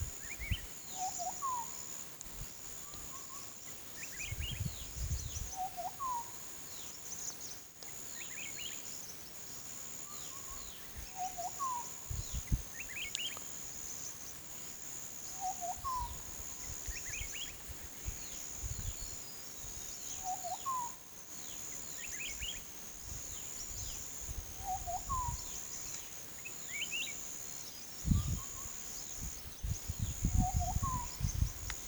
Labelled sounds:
Large Scimitar Babbler (Erythrogenys hypoleucos)
- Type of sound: call
- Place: 2nd Viewpoint Tat Mok National Park Phetchabun, Thailand
- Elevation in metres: 600
- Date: 2019-01-29 10:00
- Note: No modification to recording. Bird located in dry forest area on hillside, lots of secondary growth too including clumps of bamboo. Clear sunny day area in full sunlight